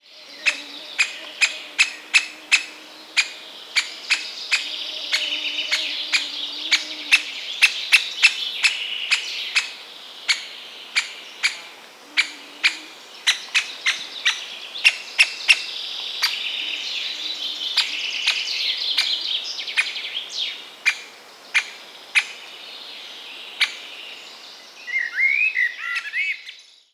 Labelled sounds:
Great Spotted Woodpecker (Dendrocopos major)
- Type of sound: alarm call
- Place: Mustavuori, Helsinki, Uusimaa, Finland
- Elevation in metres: 10
- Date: 2021-06-12 08:00